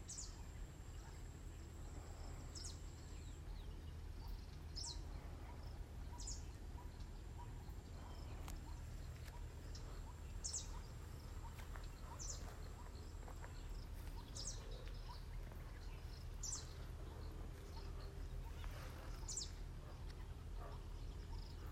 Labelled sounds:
Greenish Warbler (Phylloscopus trochiloides)
- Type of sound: call